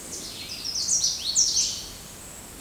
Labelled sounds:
Canada Warbler (Cardellina canadensis)
- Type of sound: alarm call, song
- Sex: male
- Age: adult, nestling
- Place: Marais Des Carouges, Amherst, Les Laurentides, Quebec, Canada
- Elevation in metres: 280
- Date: 2023-07-05 07:47
- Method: in the hand